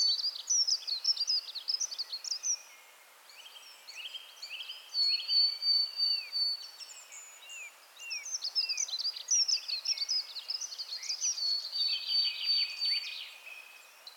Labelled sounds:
Willow Tit (Poecile montanus)
- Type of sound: song